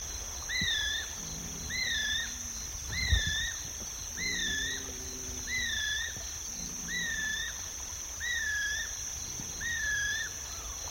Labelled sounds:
North Island Brown Kiwi (Apteryx mantelli)
- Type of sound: call
- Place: Te Tii, Far North District, Northland, New Zealand
- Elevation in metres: 40
- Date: 2020-01-17 22:30